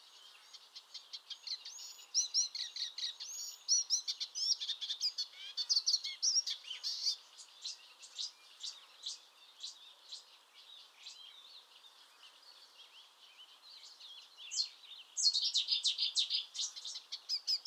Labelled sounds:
Western Olivaceous Warbler (Iduna opaca)
- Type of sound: song